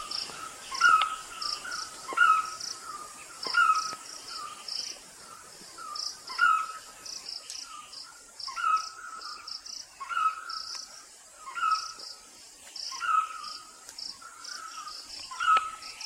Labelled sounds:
Yellow-fronted Barbet (Psilopogon flavifrons)
- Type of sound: call
- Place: Singharaja, Ratnapura, Sabaragamuwa Province, Sri Lanka
- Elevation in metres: 750
- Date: 2015-02-05 07:00